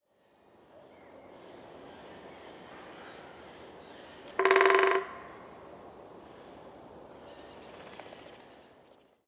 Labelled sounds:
Great Spotted Woodpecker (Dendrocopos major)
- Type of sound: drumming
- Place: ROD Browarnik (near Tychy), Tychy, śląskie, Poland
- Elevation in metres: 260
- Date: 2021-02-25 10:24